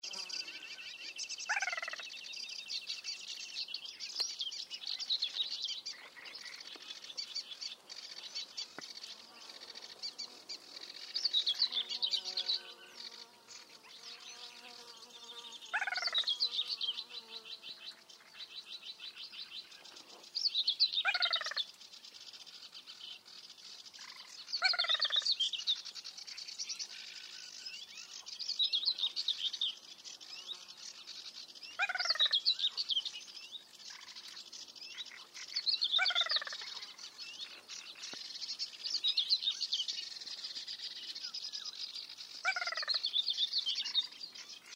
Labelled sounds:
Little Crake (Zapornia parva)
- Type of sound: call
- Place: Nagļu pagasts, Rēzekne Municipality, Latvia
- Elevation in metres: 90
- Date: 2020-06-25 07:00